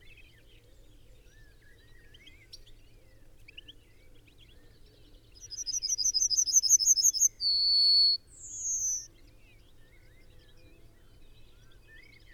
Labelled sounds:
Yellowhammer (Emberiza citrinella)
- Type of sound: song